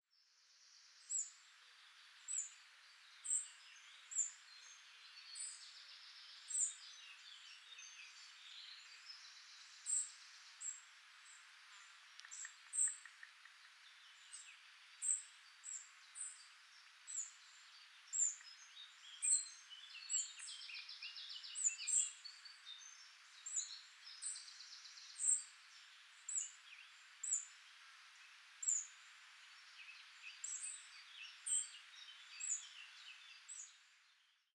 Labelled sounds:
Spotted Flycatcher (Muscicapa striata)
- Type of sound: song
- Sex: male
- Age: adult
- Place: Burgh-Haamstede, Schouwen-Duiveland, Zeeland, Netherlands
- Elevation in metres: 10
- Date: 2017-05-31 12:39